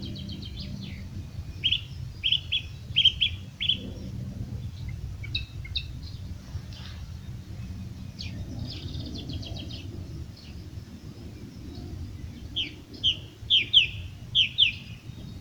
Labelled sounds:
Song Thrush (Turdus philomelos)
- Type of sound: song